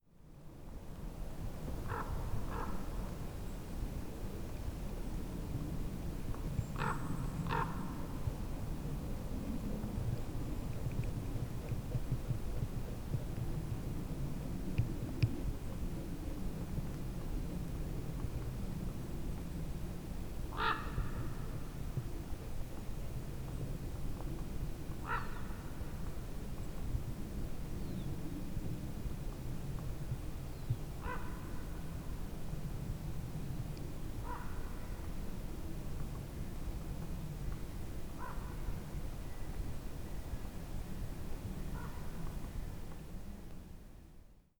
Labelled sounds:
Northern Raven (Corvus corax)
- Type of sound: flight call
- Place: Naturpark Stromberg-Heuchelberg, Baden-Württemberg, Germany
- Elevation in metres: 280
- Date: 2019-01-27 15:52
- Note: Raven in straight flight pretty high over mixed forest. Cut out some handling noise